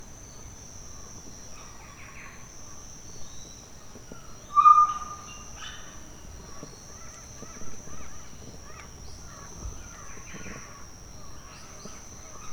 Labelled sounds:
Grey Tinamou (Tinamus tao)
- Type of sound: song
- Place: Cachuela Esperanza, Beni, BO, Bolivia
- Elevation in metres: 150
- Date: 2005-10-09 09:20
- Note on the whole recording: track T82. Habitat: Forest edge along road to Guayaramerin. Weather: Clear; humid. Distance to observer: 20m. Id-ed by: Voice. Sex of main vocalizer: ?. Number vocalizing: 1